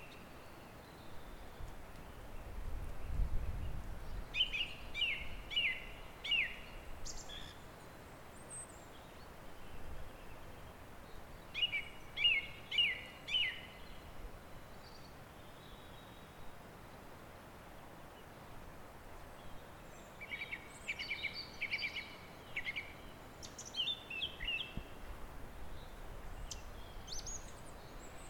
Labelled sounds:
Song Thrush (Turdus philomelos)
- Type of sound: song